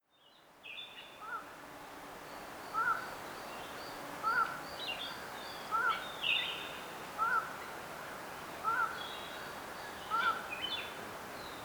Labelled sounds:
Highland Tinamou (Nothocercus bonapartei)
- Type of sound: song
- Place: Finca La Garantía, Vereda Brisas del Tonce, Chameza, Casanare, Colombia
- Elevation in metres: 1800
- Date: 2015-04-08 09:55